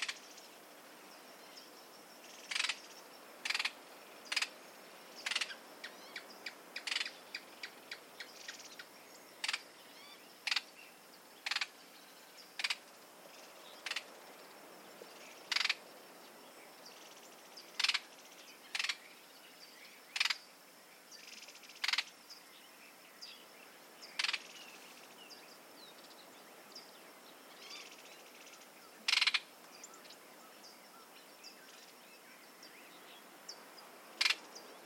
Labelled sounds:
Grey Thrasher (Toxostoma cinereum)
- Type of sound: call